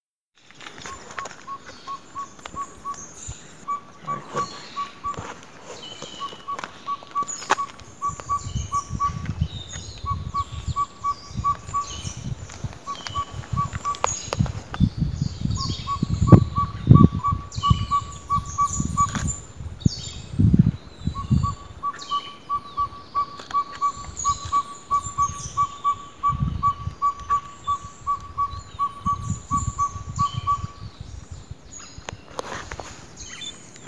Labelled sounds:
Costa Rican Pygmy Owl (Glaucidium costaricanum)
- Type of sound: song
- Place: Volcan Irazu National Park, Costa Rica
- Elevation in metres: 3400
- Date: 2017-06-25 06:30